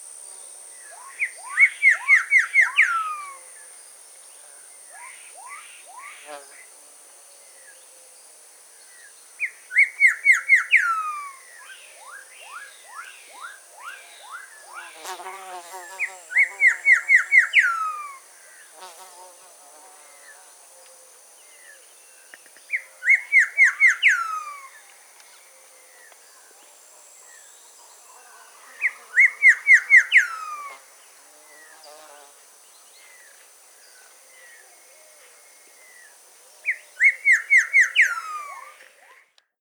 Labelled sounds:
Blue-grey Saltator (Saltator coerulescens)
- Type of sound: song
- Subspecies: azarae
- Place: Sani Lodge, Sucumbíos, Ecuador
- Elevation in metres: 240
- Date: 2019-05-10 09:30